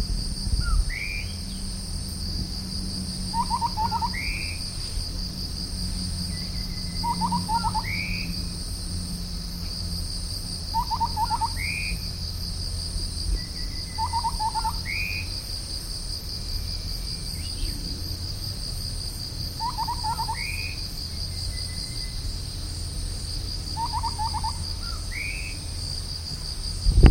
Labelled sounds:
Taiwan Scimitar Babbler (Pomatorhinus musicus)
- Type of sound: song